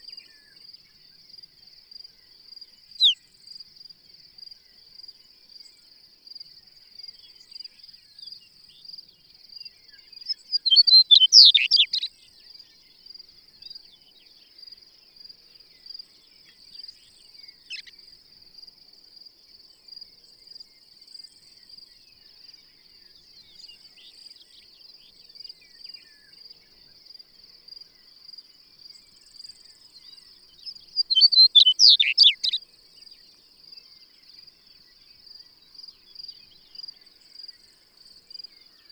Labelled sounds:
Chestnut-collared Longspur (Calcarius ornatus)
- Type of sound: song